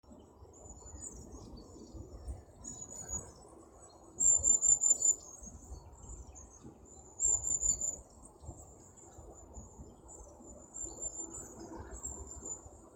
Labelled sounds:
Long-tailed Tit (Aegithalos caudatus)
- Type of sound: call
- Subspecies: europaeus
- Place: Ruggell, Feldkirch, Ruggell, Liechtenstein
- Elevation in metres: 440
- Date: 2023-09-21 08:00
- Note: Group activly searching for food in an old Oak tree